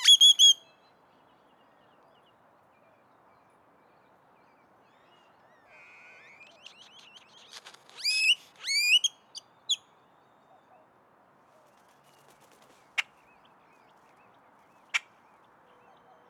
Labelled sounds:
Great-tailed Grackle (Quiscalus mexicanus)